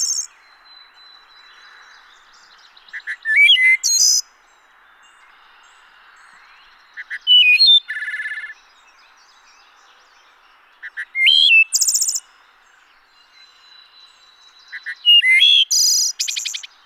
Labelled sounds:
Wood Thrush (Hylocichla mustelina)
- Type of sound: song